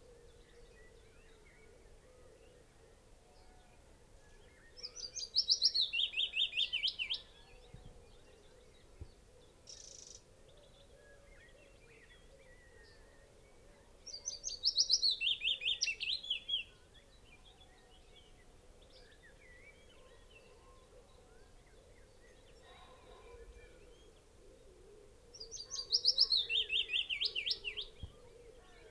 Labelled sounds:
Willow Warbler (Phylloscopus trochilus)
- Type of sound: song